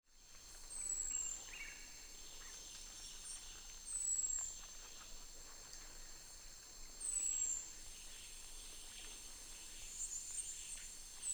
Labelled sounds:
Yellow-eyed Black Flycatcher (Melaenornis ardesiacus)
- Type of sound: call, song
- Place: Mubwindi trail, Ruhija, Bwindi Impenetrable Forest, Uganda
- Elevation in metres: 2200
- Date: 2018-07-31 11:00
- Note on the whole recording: natural calls and songs from a pair of birds high in a tall tree in a brushy clearing amid taller forest. One bird starts out giving quiet calls, which then increase in volume and variety as the second bird approaches. They go into full song later on in the cut